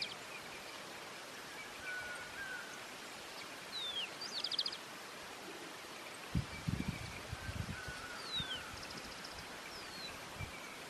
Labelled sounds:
Rufous-collared Sparrow (Zonotrichia capensis)
- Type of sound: song